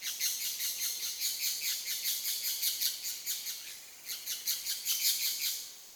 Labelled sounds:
Cobalt-winged Parakeet (Brotogeris cyanoptera)
- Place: Iñapari, Tahuamanu, Madre de Dios, Peru
- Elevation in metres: 360
- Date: 2019-06-13 04:00
- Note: Very repetitive call